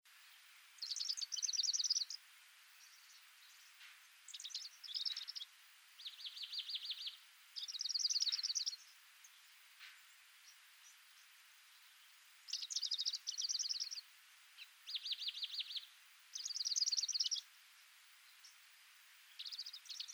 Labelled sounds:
Dark-eyed Junco (Junco hyemalis)
- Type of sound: song
- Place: Portal, Arizona, United States
- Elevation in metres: 1400
- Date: 2010-04-05 10:41
- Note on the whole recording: wintering bird, subspecies undetermined